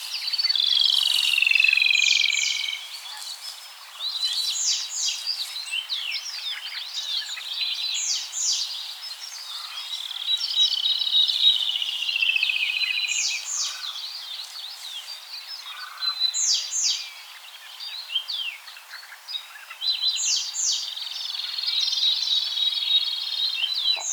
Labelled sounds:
Rufous-tailed Robin (Larvivora sibilans)
- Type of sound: song
- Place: Selengisk, 4.5km west at River bend along road M55, towards Ulan-Ude, Russian Federation
- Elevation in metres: 470
- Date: 2018-06-03 06:08